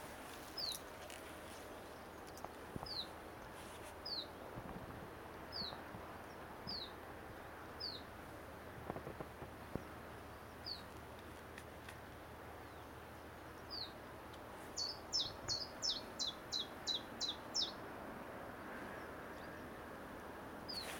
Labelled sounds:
Iberian Chiffchaff (Phylloscopus ibericus)
- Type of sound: call
- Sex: female
- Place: Loon-Plage, Nord, Hauts-de-France, France
- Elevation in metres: 10
- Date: 2019-04-06 11:57